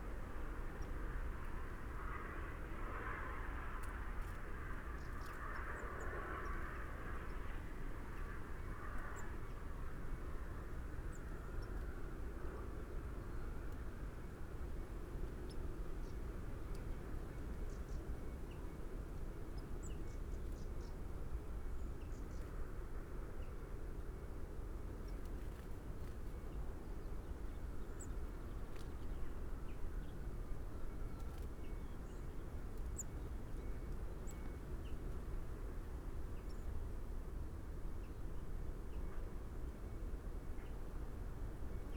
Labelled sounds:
Great Tit (Parus major)
- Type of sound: call